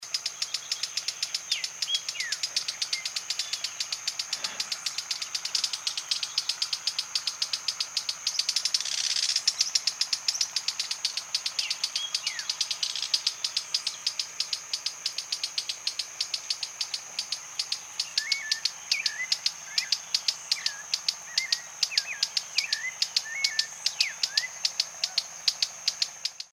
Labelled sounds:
Green Kingfisher (Chloroceryle americana)
- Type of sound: call
- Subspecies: americana
- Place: Roraima. Rio Uraricoera. Ferry on RR-319, Brazil
- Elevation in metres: 95
- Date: 2001-07-13 09:01
- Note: Riverine vegetation